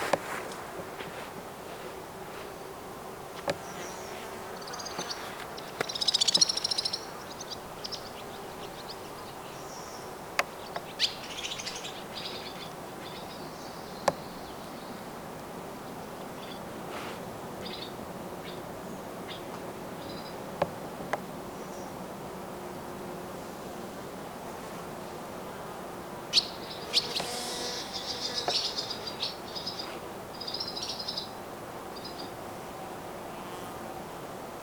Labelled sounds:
Barn Swallow (Hirundo rustica)
- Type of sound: call